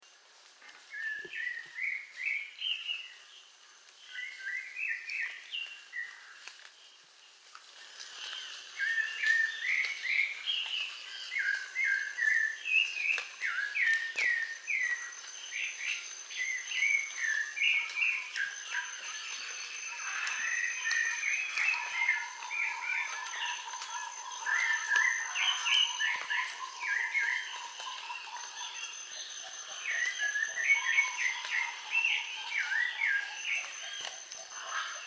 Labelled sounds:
Pale-breasted Thrush (Turdus leucomelas)
- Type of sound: dawn song
- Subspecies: leucomelas
- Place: Barba Azul Nature Reserve, Beni, Bolivia
- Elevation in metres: 150
- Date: 2021-11-16 05:37